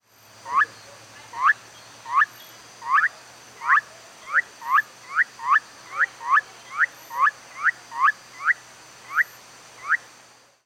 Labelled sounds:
Mexican White-lipped Frog (Leptodactylus fragilis)
- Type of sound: advertisement call
- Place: La Gamba Bus Stop, Golfito, Puntarenas Province, Costa Rica
- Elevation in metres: 70
- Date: 2023-01-05 20:13